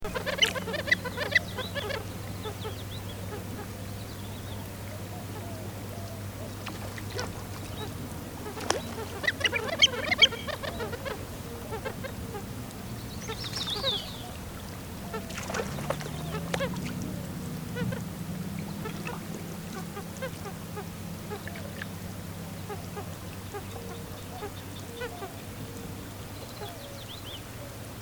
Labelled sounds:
American Avocet (Recurvirostra americana)
- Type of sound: call
- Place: Estero Santa Cruz, Sonora, Mexico
- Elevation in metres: 0
- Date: 2014-05-20 09:30